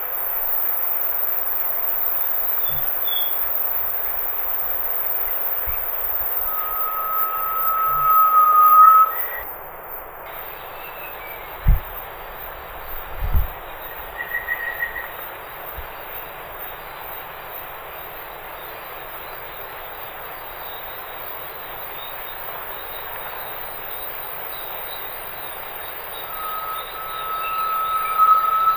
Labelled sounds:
Black-crowned Pitta (Erythropitta ussheri)
- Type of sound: song